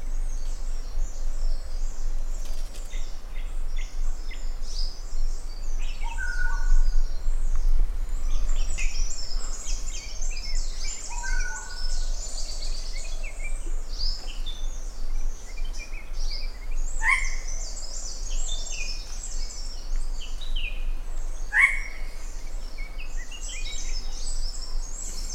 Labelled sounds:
Black-hooded Oriole (Oriolus xanthornus)
- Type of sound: call